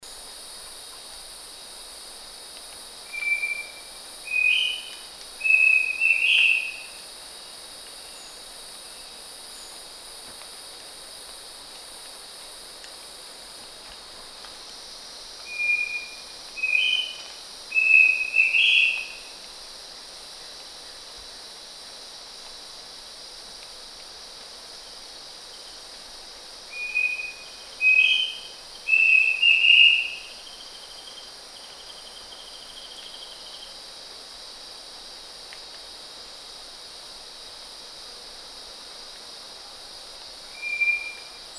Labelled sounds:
Brush Cuckoo (Cacomantis variolosus)
- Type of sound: song
- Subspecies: addendus
- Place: Chupukama Ridge Guadalcanal 1320m, Solomon Islands
- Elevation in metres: 1300
- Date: 2015-09-17 12:03